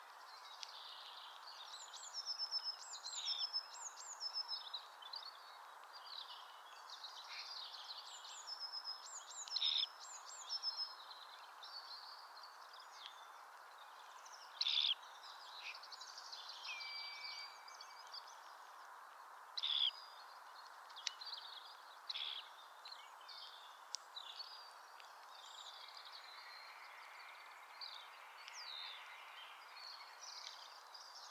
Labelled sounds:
Dunlin (Calidris alpina)
- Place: Sainte-Gemmes-sur-Loire, Maine-et-Loire, Pays de la Loire, France
- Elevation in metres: 20
- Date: 2021-03-21 09:00